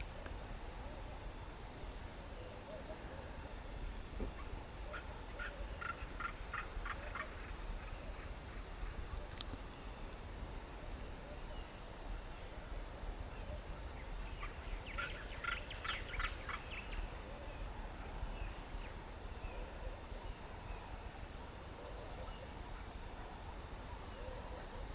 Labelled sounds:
Northern Black Korhaan (Afrotis afraoides)
- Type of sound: call